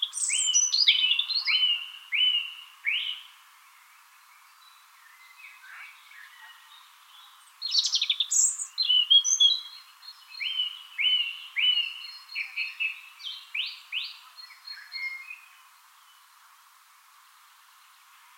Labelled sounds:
Song Thrush (Turdus philomelos)
- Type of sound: song